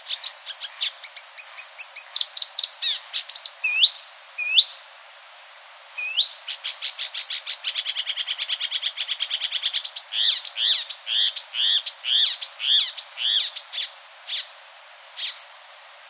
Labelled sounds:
Marsh Warbler (Acrocephalus palustris)